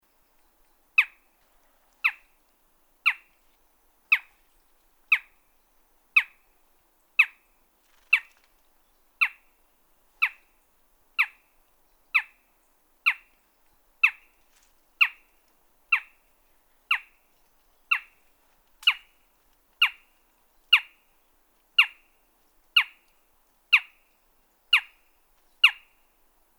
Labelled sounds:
Junin Tapaculo (Scytalopus gettyae)
- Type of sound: song
- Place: Apalla-Andamarca Road, Junin, Peru
- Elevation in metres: 3200
- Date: 2011-09-30 12:00
- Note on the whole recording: Initially uploaded as "Satipo road form " of S.macropus. Natural vocalization; bird seen well, one of a pair in dense short stature temperate forest. I did not notice any particular association with streams with this taxa. Nor did it look particularly large, but the feet were indeed quite big. In this cut the bird was singing from a low perch (less than 1m off the ground) and moving slowly